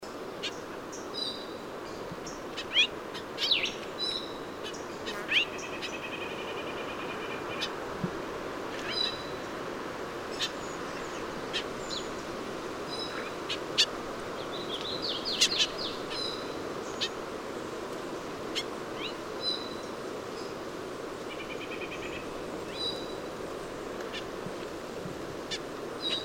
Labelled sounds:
Black-headed Siskin (Spinus notatus)
- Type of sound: call
- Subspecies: forreri
- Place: Mesa de Arturo area, above Urique, Chihuahua, Mexico
- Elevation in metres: 1900
- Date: 2013-08-12 11:12